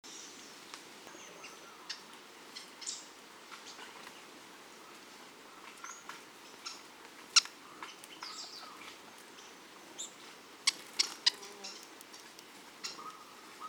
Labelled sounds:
Oustalet's Tyrannulet (Phylloscartes oustaleti)
- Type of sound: call
- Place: Parque Estadual Intervales. Barra Grande, Brazil
- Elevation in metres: 900
- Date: 2002-08-12 09:50
- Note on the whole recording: montane forest - birds with a mixed flock